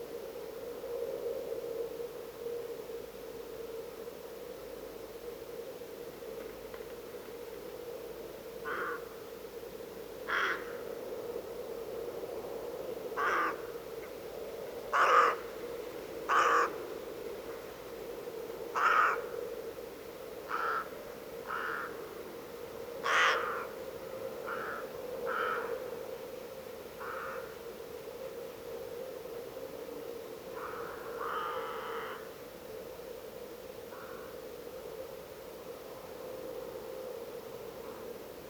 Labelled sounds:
Rook (Corvus frugilegus)
- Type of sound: call
- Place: Rearsby, Leicestershire, England, United Kingdom
- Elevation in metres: 70
- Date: 2020-04-01 00:05
- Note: Comments: Recorded during noc-mig monitoring. Bird in a rookery. Recording modifications: Recorded using Olympus LS-P1. Habitat (inc. vegetation and level): Rookery in a small village copse. Behaviour: N/A. Sex (with ID cues): N/A. Weather and other conditions: Clear night Comments on other birds: N/A